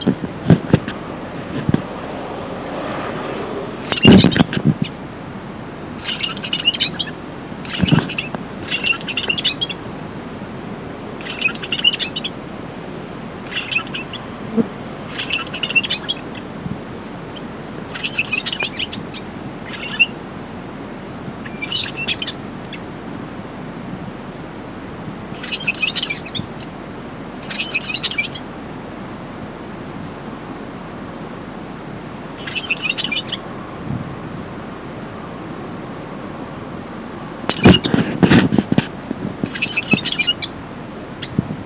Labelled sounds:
Gurney's Sugarbird (Promerops gurneyi)